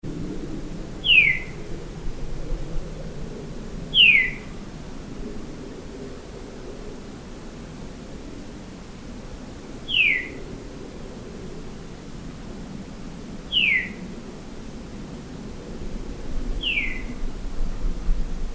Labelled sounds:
Veery (Catharus fuscescens)
- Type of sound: call
- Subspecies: fuscescens
- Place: Cherohala Skyway, Hooper Bald, Nantahala National Forest, North Carolina, United States
- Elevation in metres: 1649
- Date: 2011-05-29